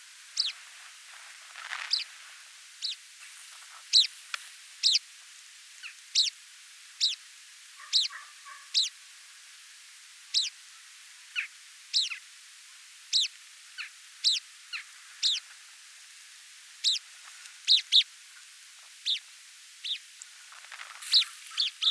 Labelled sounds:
Richard's Pipit (Anthus richardi)